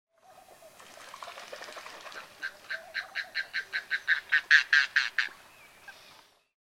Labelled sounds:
Oriental Darter (Anhinga melanogaster)
- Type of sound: call
- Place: Keoladeo National Park, Bharatpur, Rajasthan, India
- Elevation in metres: 170
- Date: 2019-02-19 10:30